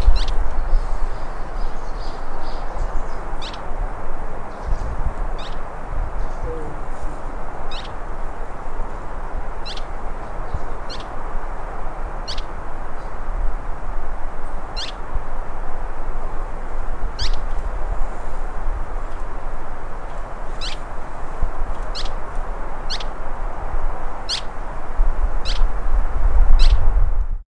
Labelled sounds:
Royal Cinclodes (Cinclodes aricomae)
- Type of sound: call